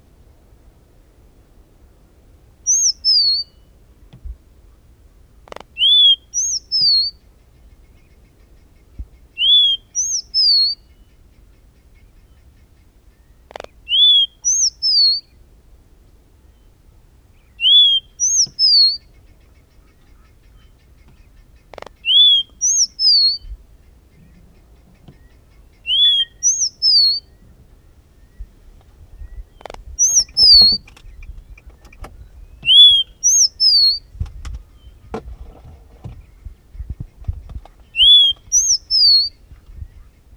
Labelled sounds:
Rufous-naped Lark (Mirafra africana)
- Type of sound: call